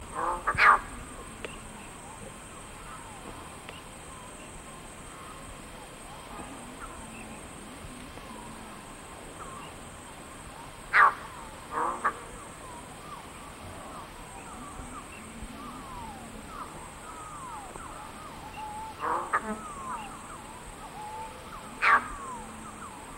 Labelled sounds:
Yellow-faced Myna (Mino dumontii)
- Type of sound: song
- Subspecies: dumontii
- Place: Tangguh, West Papua, Indonesia
- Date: 2002-04-01 17:26